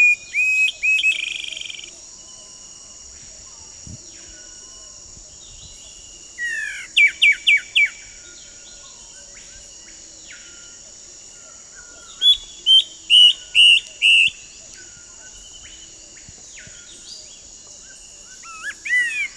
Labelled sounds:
Lawrence's Thrush (Turdus lawrencii)
- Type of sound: song